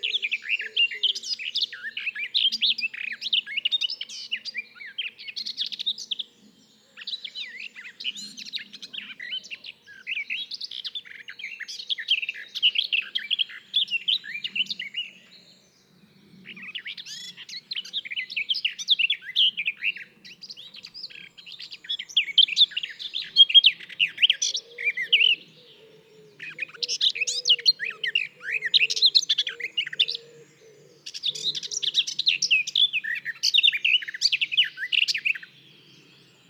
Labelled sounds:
Garden Warbler (Sylvia borin)
- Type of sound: song